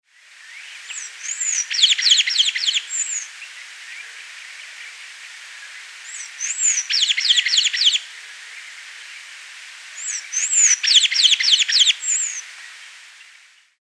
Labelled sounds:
Sayaca Tanager (Thraupis sayaca)
- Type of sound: song
- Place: Acambuco, Tartagal, Salta, Argentina
- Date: 2005-05-10